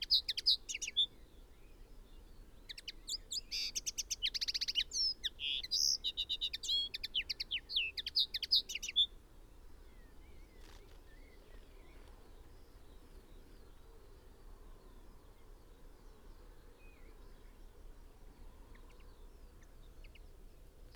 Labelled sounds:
Common Linnet (Linaria cannabina)
- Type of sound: song
- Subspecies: cannabina
- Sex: male
- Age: adult
- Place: Ryedale District (near West Lutton), North Yorkshire, England, United Kingdom
- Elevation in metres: 90
- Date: 2022-05-17 05:40
- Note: Linnet song ... not edited ... background noise